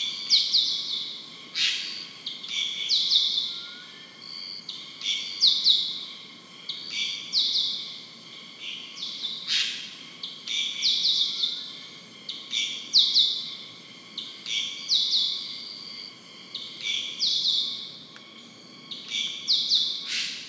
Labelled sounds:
Hair-crested Drongo (Dicrurus hottentottus)
- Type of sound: call